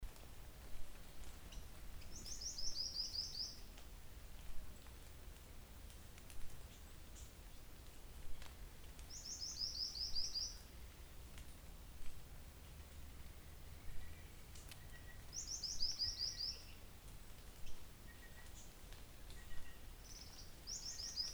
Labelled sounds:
Creamy-bellied Gnatcatcher (Polioptila lactea)
- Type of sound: song
- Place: Prefectura de Garabí, Corrientes, Argentina
- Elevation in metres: 40
- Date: 2011-07-22 08:00
- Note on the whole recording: RPB. Continuacion